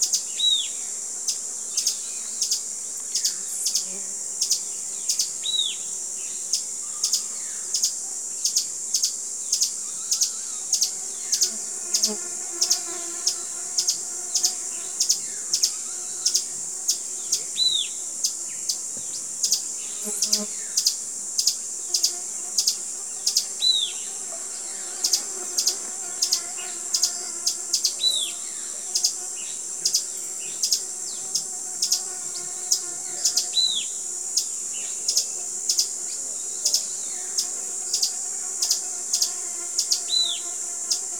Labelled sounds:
Black-throated Antbird (Myrmophylax atrothorax)
- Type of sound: call